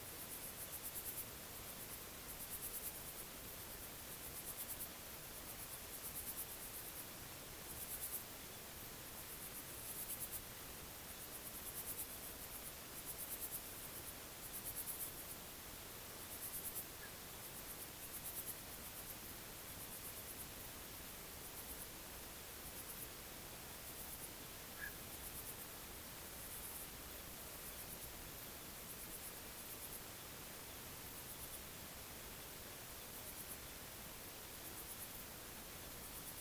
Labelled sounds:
Black-crowned Night Heron (Nycticorax nycticorax)
- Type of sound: nocturnal flight call